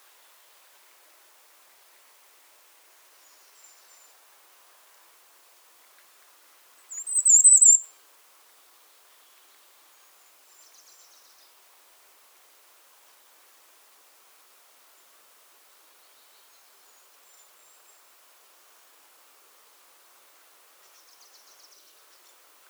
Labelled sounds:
Bay-breasted Warbler (Setophaga castanea)
- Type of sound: song